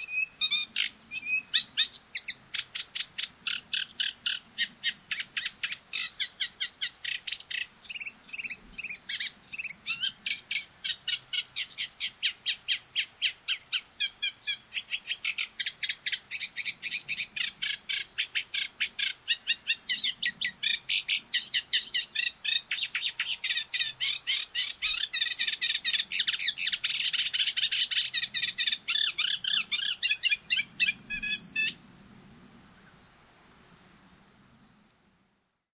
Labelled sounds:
Eurasian Reed Warbler (Acrocephalus scirpaceus)
- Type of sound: song